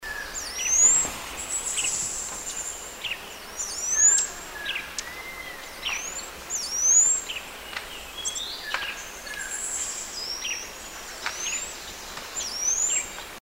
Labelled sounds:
Azure-rumped Tanager (Poecilostreptus cabanisi)
- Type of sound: song
- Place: Finca Las Nubes, overlook 1, Guatemala
- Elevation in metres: 1200
- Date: 2013-03-07 10:00
- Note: Singing from the canopy above me at the edge of a coffee plantation in primary forest